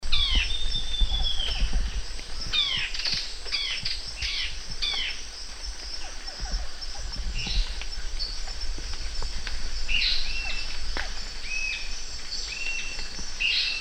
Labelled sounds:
Southern Chestnut-tailed Antbird (Sciaphylax hemimelaena)
- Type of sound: call, song
- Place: Explorer's Inn Tambopata, Madre de Dios, Peru
- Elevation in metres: 220
- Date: 2010-12-31 14:30
- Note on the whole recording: There are at least 6 species in the recording as identified Dan Lane. The initial few notes are Pheugopedius genibarbis, lots of sharp calls throughout the recording are Myrmoborus sp.. From 0:11 to 0:17 seconds are call notes of Galbula. At 0:20, 0:20, 0:31 and 0:49 seconds are songs of Myrmeciza hemimelaena